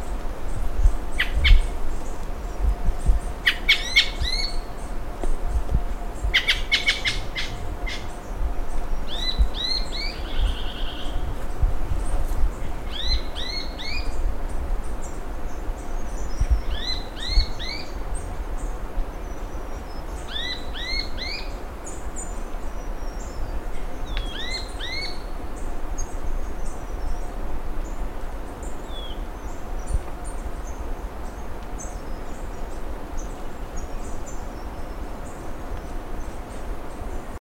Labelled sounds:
Rufous Spinetail (Synallaxis unirufa)
- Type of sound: song